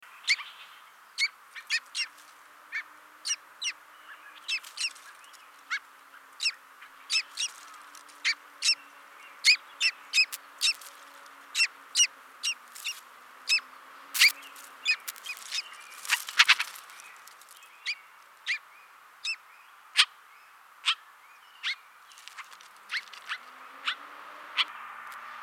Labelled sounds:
Canada Jay (Perisoreus canadensis)
- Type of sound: call
- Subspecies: pacificus
- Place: Grizzly Bear Resort (near Healy), Denali, Alaska, United States
- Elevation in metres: 550
- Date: 2015-05-30 09:09